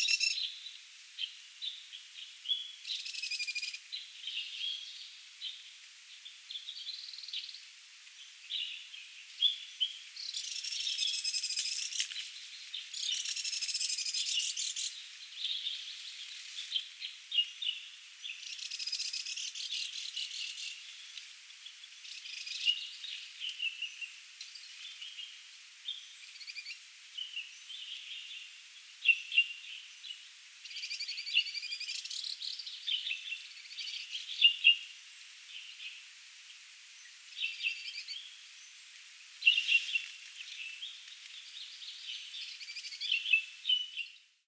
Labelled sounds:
Spectacled Fulvetta (Fulvetta ruficapilla)
- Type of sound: call